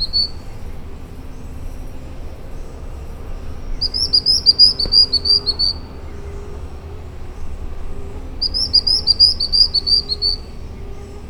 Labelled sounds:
White-bibbed Antbird (Myrmoderus loricatus)
- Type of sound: song